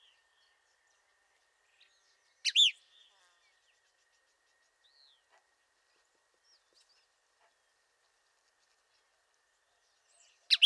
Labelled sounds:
Cassin's Kingbird (Tyrannus vociferans)
- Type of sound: call
- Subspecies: vociferans
- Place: Guadalupe Hidalgo, Soledad Etla, Oaxaca, Mexico
- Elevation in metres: 1600
- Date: 2022-05-24 09:13